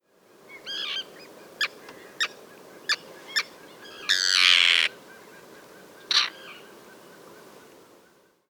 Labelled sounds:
Common Tern (Sterna hirundo)
- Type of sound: alarm call, call, flight call
- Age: adult
- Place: Skjelsviksjøen, Bindal Municipality, Nordland, Norway
- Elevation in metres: 0
- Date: 2021-06-03 19:00